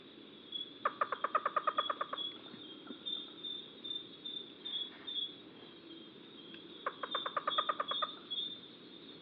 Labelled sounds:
Flores Scops Owl (Otus alfredi)
- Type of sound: call
- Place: Poco Ranaka, Kabupaten Manggarai Timur, Nusa Tenggara Timur, Indonesia
- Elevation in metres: 2000
- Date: 2017-06-28 20:30